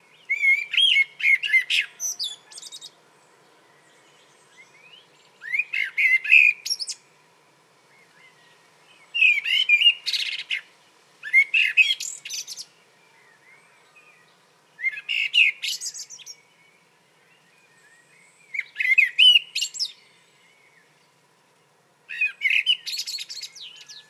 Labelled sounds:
Common Blackbird (Turdus merula)
- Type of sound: song
- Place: Abbecourt, Oise, Hauts-de-France, France
- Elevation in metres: 20
- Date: 2019-03-03 06:00
- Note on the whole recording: I recorded a lovely bird singsing on the morning (6:00 am). It was very close of my window so I put my handheld recorder and I started to record. Gear used : Sony PCM D-100 March 2019